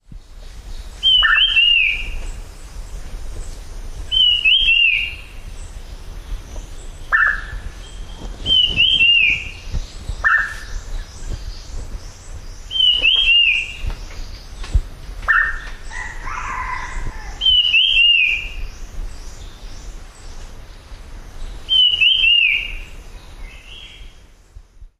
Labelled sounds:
Puff-throated Babbler (Pellorneum ruficeps)
- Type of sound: song
- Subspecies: acrum
- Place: Khao Nor Chu Chi, Krabi, Thailand
- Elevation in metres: 70
- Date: 2011-03-13 10:30